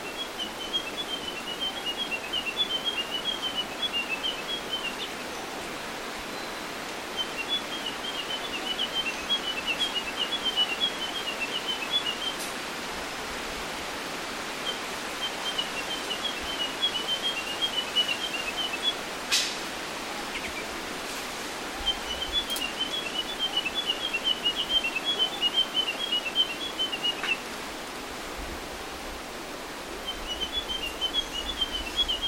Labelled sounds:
Matinan Blue Flycatcher (Cyornis sanfordi)
- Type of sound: song